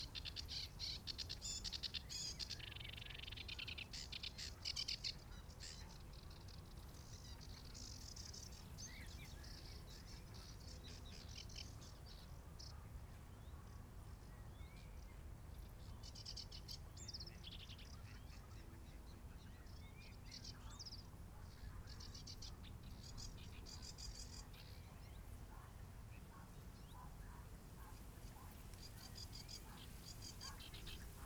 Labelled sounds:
Sedge Warbler (Acrocephalus schoenobaenus)
- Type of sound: song
- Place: Arrondissement Sint-Niklaas (near Kruibeke), East Flanders, Flanders, Belgium
- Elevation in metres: 0
- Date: 2024-04-13 19:30